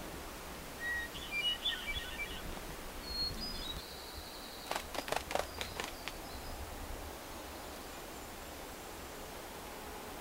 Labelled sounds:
Hermit Thrush (Catharus guttatus)
- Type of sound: song